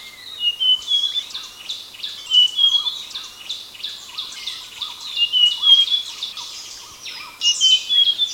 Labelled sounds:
Large Niltava (Niltava grandis)
- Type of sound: song
- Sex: male
- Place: Doi Inthanon National Park, KM 37.5, Thailand
- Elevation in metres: 1700
- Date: 1986-01-26 08:00
- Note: One male in middle storey at edge of tall forest along Mae Chaem Road